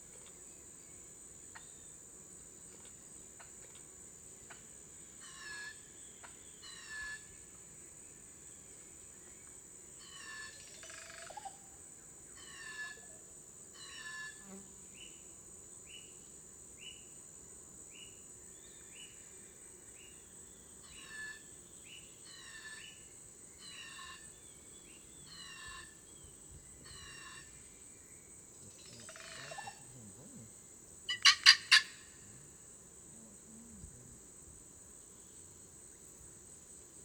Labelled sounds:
Red-throated Caracara (Ibycter americanus)